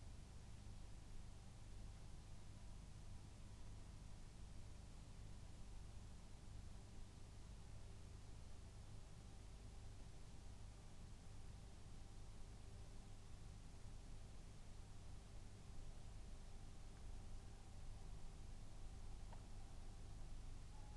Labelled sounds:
Tawny Owl (Strix aluco)
- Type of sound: call